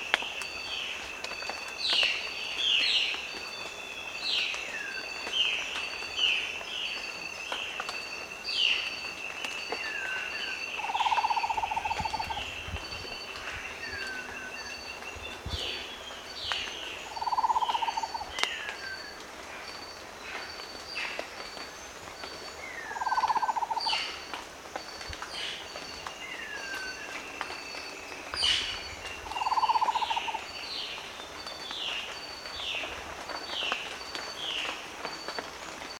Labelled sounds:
Thrush-like Antpitta (Myrmothera campanisona)